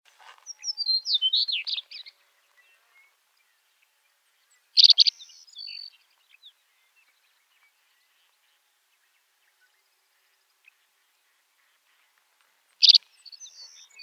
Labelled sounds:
Chestnut-collared Longspur (Calcarius ornatus)
- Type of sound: call, flight song, song
- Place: Bowdoin National Wildlife Refuge, Phillips Co., Montana, United States
- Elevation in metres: 600
- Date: 2014-06-06 07:26
- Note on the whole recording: several intervals shortened flight song at 0:38